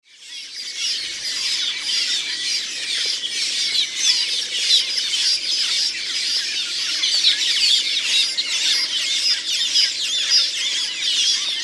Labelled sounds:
Metallic Starling (Aplonis metallica)
- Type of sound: call
- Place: South Wasile, East Halmahera, North Maluku, Indonesia
- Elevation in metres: 50
- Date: 2015-01-02 09:20